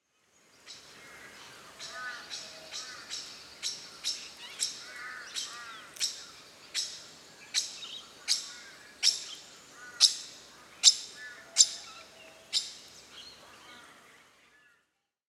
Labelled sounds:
Red-winged Parrot (Aprosmictus erythropterus)
- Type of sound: flight call
- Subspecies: coccineopterus
- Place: Twelve Mile Lagoon, Lakefield National Park, Queensland, Australia
- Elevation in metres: 50
- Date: 2018-09-02 07:00